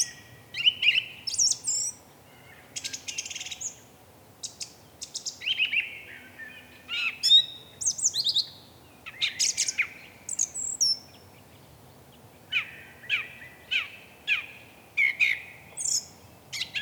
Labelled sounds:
Song Thrush (Turdus philomelos)
- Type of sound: song